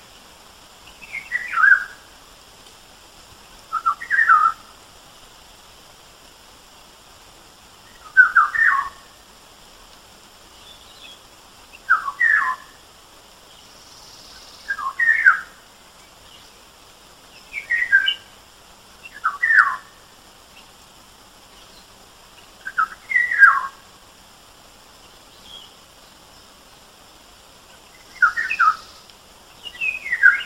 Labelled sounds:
Eurasian Golden Oriole (Oriolus oriolus)
- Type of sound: song